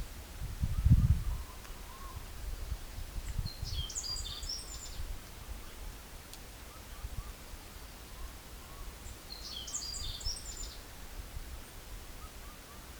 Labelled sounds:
Black-faced Bunting (Emberiza spodocephala)